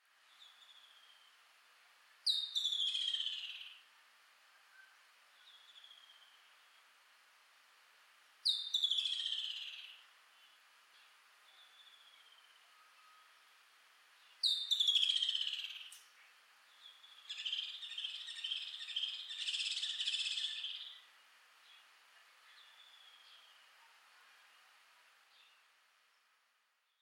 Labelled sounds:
Woodland Kingfisher (Halcyon senegalensis)
- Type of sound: song
- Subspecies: fuscopileus
- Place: Gombe, Kinshasa, Congo (Democratic Republic)
- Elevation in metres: 280
- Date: 2016-05-29 17:00
- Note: Singing from top of a building (another bird is responding in the distance). At 0:17 a second individual (female?) lands next to it, and the two birds display